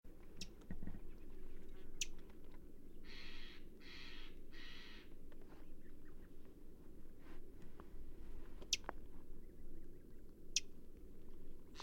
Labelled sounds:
Slate-colored Fox Sparrow (Passerella schistacea)
- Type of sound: call
- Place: Sunrise, Mount Rainier, Pierce County, Washington, United States
- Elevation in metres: 1950
- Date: 2009-09-22 07:00